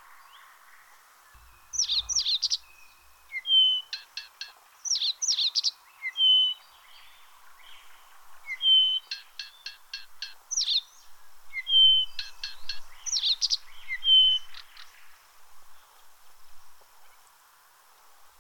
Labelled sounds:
Blyth's Reed Warbler (Acrocephalus dumetorum)